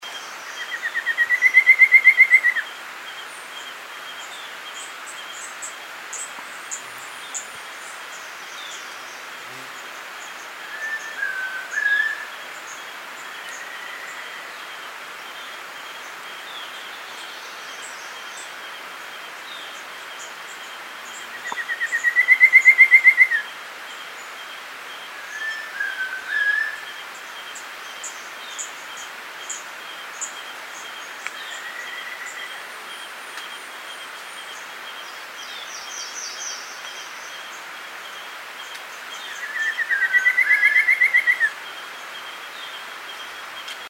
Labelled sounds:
Rusty-breasted Antpitta (Grallaricula ferrugineipectus)
- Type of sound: song
- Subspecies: ferrugineipectus
- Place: San Isidro quarry, Barinas, Venezuela
- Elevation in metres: 1500
- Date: 2006-08-03 10:00
- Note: Not in bamboo